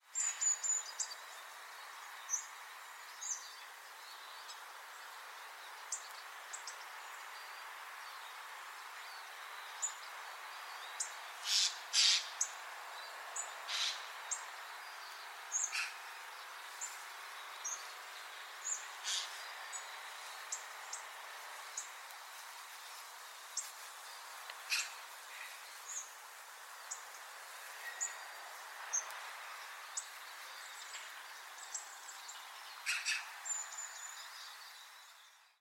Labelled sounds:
Hawfinch (Coccothraustes coccothraustes)
- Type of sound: call
- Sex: male
- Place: Dommeilplantsoen, near Genneper Parken, Eindhoven, Noord-Brabant, Netherlands
- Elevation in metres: 20
- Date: 2023-01-28 11:35